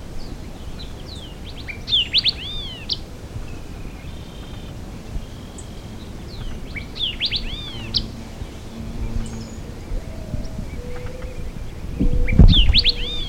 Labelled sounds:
White-eyed Vireo (Vireo griseus)
- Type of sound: song